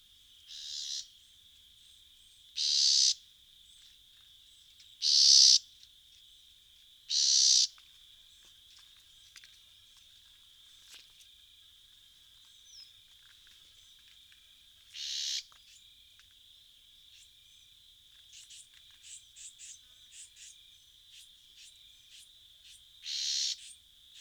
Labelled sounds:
Bewick's Wren (Thryomanes bewickii)
- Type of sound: call
- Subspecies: mexicanus
- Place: San Agustín Etla, Oaxaca, Mexico
- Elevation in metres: 1800
- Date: 2020-07-19 09:30